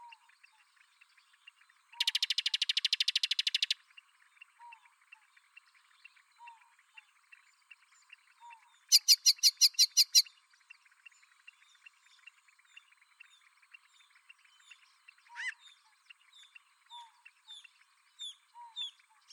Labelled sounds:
Yellow-breasted Chat (Icteria virens)
- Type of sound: song
- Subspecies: auricollis
- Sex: male
- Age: adult
- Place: Privanzas Los Mochis Ahome, Sinaloa, Mexico
- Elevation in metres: 10
- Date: 2020-06-20 08:30